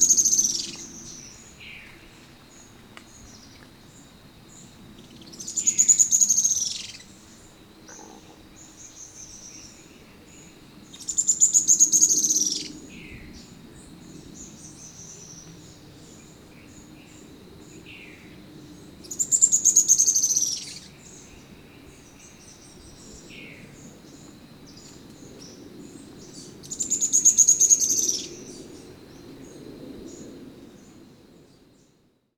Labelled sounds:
Pallid Spinetail (Cranioleuca pallida)
- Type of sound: alarm call